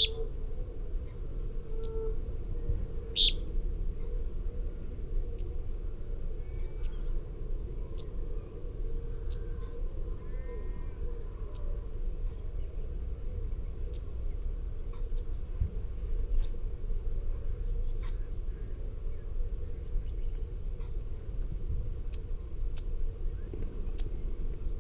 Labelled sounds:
Corn Bunting (Emberiza calandra)
- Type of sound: call